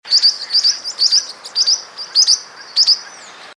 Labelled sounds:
Green-rumped Parrotlet (Forpus passerinus)
- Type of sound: call
- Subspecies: viridissimus
- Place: Henri Pittier NP, Aragua, Venezuela
- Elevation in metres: 1100
- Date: 2009-03-04